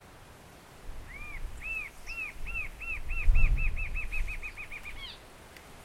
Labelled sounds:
Rufous-winged Antshrike (Thamnophilus torquatus)
- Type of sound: song
- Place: Estrada da Geladeira, Chapada dos Guimarães, Mato Grosso, Brazil
- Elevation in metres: 700
- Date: 2017-07-17 10:30